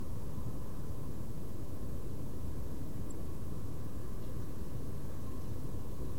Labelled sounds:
Song Thrush (Turdus philomelos)
- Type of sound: flight call, nocturnal flight call
- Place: Great Britain (near Hunmanby), North Yorkshire, England, United Kingdom
- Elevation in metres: 60
- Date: 2019-11-30 23:09